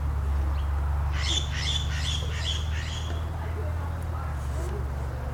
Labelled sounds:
California Scrub Jay (Aphelocoma californica)
- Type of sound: call
- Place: Murrieta, Riverside County, California, United States
- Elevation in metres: 550
- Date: 2016-02-20 11:30
- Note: Recording amplified 10x